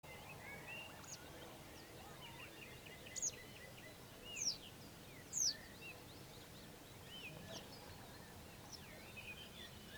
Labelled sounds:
Citrine Wagtail (Motacilla citreola)
- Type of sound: call
- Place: Petropavlovo, Kilemarskiy Rayon, Respublika Mariy El, Russian Federation
- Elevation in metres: 80
- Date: 2019-05-04 04:00